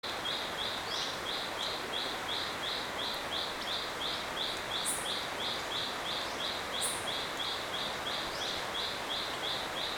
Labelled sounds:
Little Spiderhunter (Arachnothera longirostra)
- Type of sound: song
- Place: Pa La-U Waterfall (near Tambon Huai Sat Yai), Amphoe Hua Hin, Chang Wat Prachuap Khiri Khan, Thailand
- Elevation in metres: 340
- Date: 2016-01-27 09:00